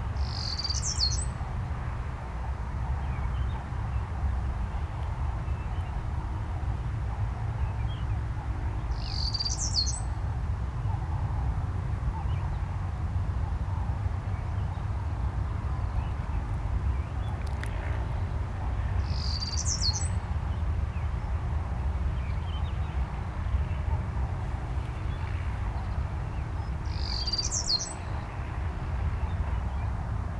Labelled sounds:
Cinnamon-breasted Bunting (Emberiza tahapisi)
- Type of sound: call